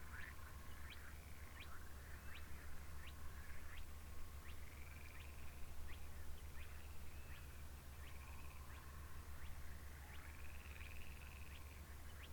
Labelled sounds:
Spotted Crake (Porzana porzana)
- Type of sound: song